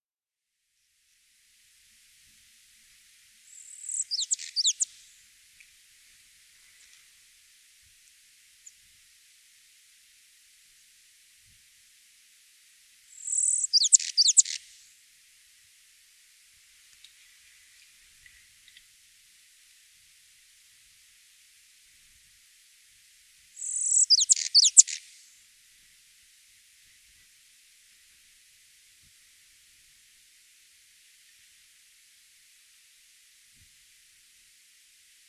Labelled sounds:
Ash-breasted Sierra Finch (Geospizopsis plebejus)
- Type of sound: ID certainty 100%. (Archiv. tape 548 side A track 38 seq. A)